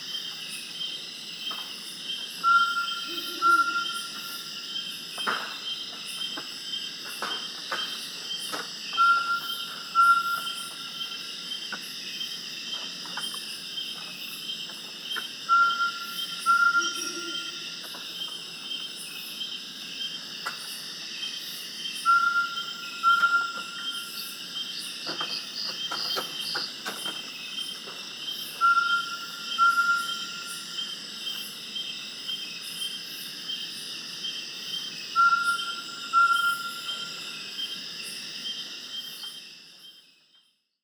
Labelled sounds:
Mountain Scops Owl (Otus spilocephalus)
- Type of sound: song